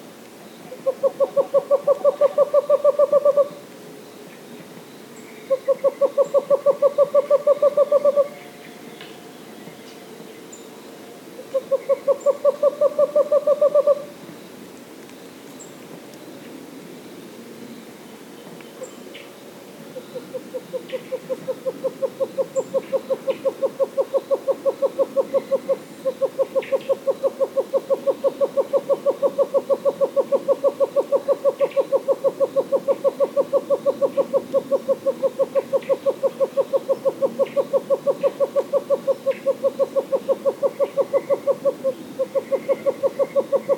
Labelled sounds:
Western Screech Owl (Megascops kennicottii)